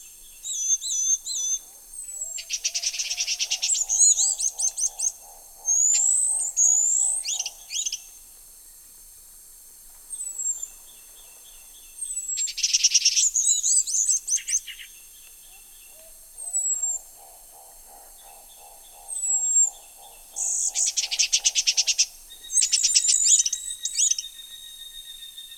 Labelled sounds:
Yellow-eyed Black Flycatcher (Melaenornis ardesiacus)